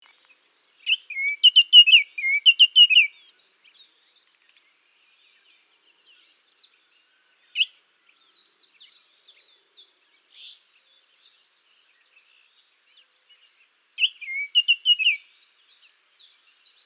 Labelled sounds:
Baltimore Oriole (Icterus galbula)
- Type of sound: song
- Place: Grey Cloud Dunes SNA, Washington, Minnesota, United States
- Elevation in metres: 220
- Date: 2013-05-25 7:29
- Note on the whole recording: Singing from edge of transition area between prairie and riparian habitat